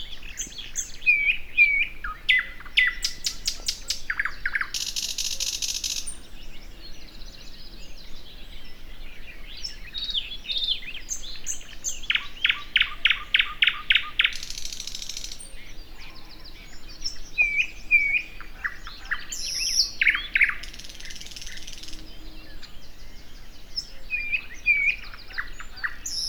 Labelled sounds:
Thrush Nightingale (Luscinia luscinia)
- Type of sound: song
- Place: Uckermark (near Schwedt/Oder), Gryfino County, Brandenburg, Germany
- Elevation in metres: 0
- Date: 2018-05-21 05:00
- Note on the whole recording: same bird as XC417611